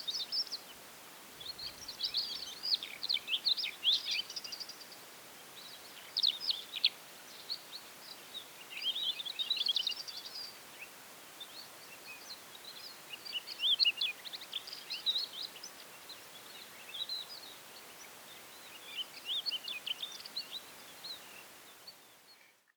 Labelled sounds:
Thekla's Lark (Galerida theklae)